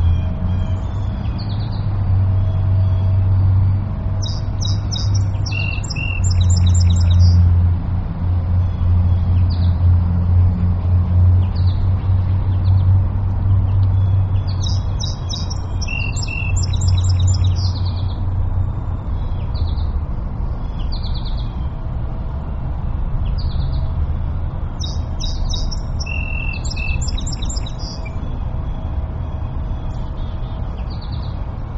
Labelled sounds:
Song Sparrow (Melospiza melodia)
- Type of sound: song